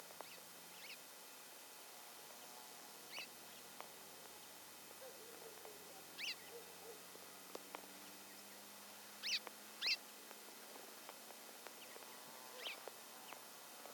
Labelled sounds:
Rock Sparrow (Petronia petronia)
- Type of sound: flight call
- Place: Albussac, Corrèze, Nouvelle-Aquitaine, France
- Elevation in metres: 500
- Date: 2020-11-02 13:19